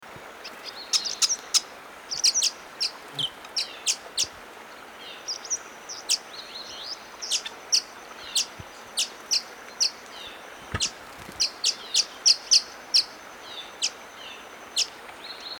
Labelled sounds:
Eastern Golden Weaver (Ploceus subaureus)
- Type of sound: call
- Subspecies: aureoflavus
- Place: Mzima Springs, Tsavo West, Kenya
- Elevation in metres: 700
- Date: 2017-04-02 15:30